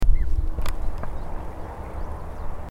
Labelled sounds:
Dot-winged Crake (Laterallus spiloptera)
- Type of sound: call
- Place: Rio Luján (Reserva Otamendi), Campana, Prov. Buenos Aires, Argentina
- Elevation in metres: 18
- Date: 2010-10-15 07:01